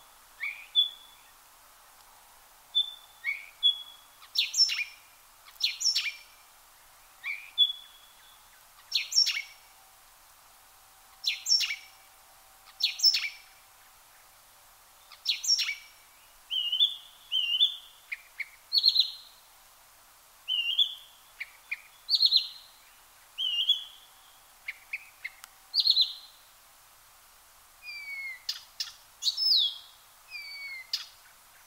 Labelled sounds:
Blyth's Reed Warbler (Acrocephalus dumetorum)